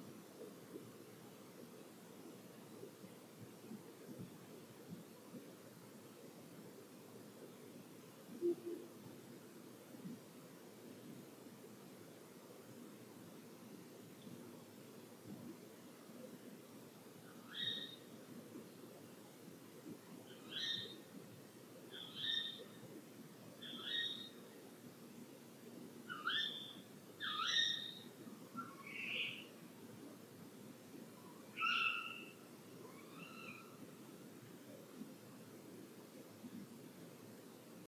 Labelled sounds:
Tawny Owl (Strix aluco)
- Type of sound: call